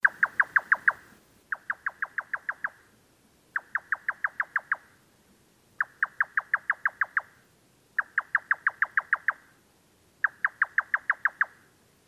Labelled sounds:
Grey Nightjar (Caprimulgus jotaka)
- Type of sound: song
- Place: Doi Ang Khang, North Western Thailand, Thailand
- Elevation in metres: 1400
- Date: 2015-02-16 05:30